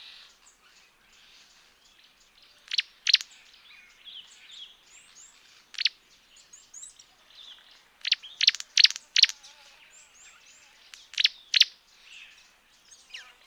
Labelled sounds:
Grey-backed Camaroptera (Camaroptera brevicaudata)
- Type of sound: song